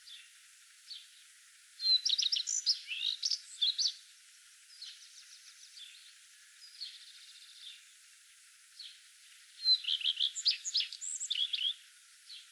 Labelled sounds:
Common Redstart (Phoenicurus phoenicurus)
- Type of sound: song